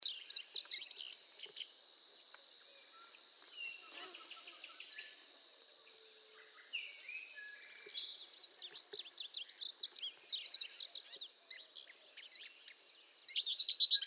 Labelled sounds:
Five-striped Sparrow (Amphispizopsis quinquestriata)
- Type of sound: song
- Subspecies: septentrionalis
- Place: Road to Santa Rosa at km 243 on Hwy 16, Sonora, Mexico
- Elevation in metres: 800
- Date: 2018-07-29 08:16
- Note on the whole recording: different from bird recorded earlier this morning; singing from 10m up on the middle of a big, dead limb in an otherwise live tree, overlooking an arroyo; called individual No 2 recorded today of three